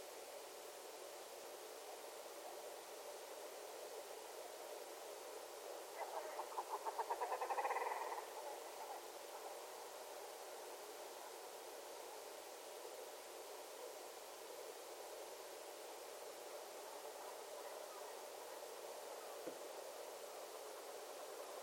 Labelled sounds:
Willow Ptarmigan (Lagopus lagopus)